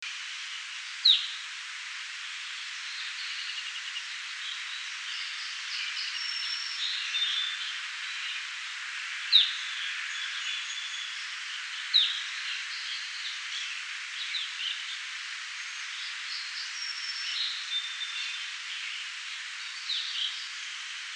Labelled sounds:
Evening Grosbeak (Hesperiphona vespertina)
- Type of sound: call, flight call
- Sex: female, male
- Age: adult
- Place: 2310 North Wygant Street, North Portland, Multnomah County, Oregon, United States
- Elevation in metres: 60
- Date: 2019-05-05 09:40